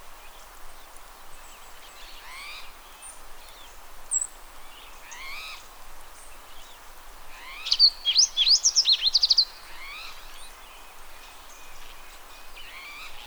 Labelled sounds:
Sooty Fox Sparrow (Passerella unalaschcensis)